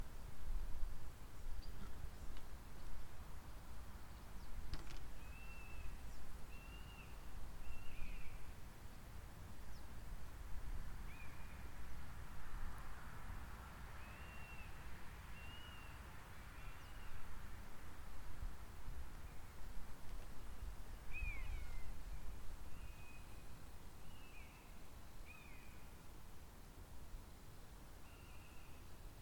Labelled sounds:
Common Buzzard (Buteo buteo)
- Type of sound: call
- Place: Arrondissement de Saint-Gaudens (near Valcabrère), Haute-Garonne, Occitanie, France
- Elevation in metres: 460
- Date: 2022-08-20 16:30